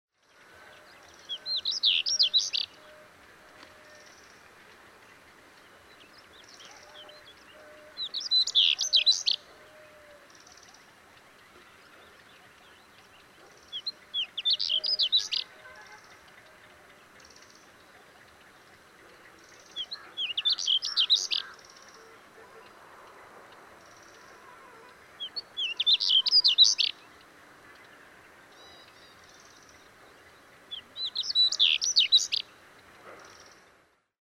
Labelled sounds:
Pied Bush Chat (Saxicola caprata)
- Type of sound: song
- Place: Keoladeo National Park, Bharatpur, Rajasthan, India
- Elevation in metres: 170
- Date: 2019-02-19 13:30